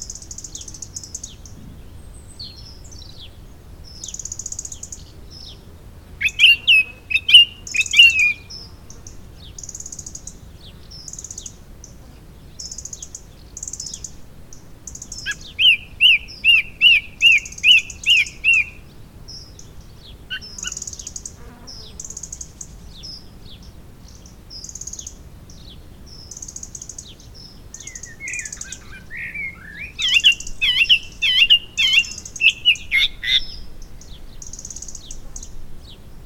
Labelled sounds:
Song Thrush (Turdus philomelos)
- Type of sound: song